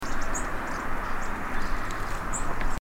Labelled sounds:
Orange-crowned Warbler (Leiothlypis celata)